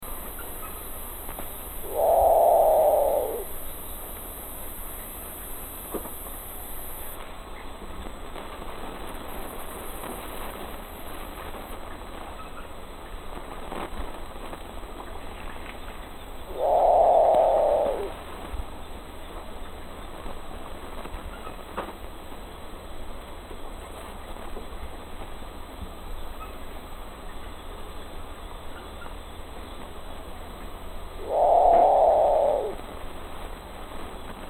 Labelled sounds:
Great Potoo (Nyctibius grandis)
- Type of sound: song
- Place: Carauari, State of Amazonas, Brazil
- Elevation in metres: 100
- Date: 2014-12-04 05:30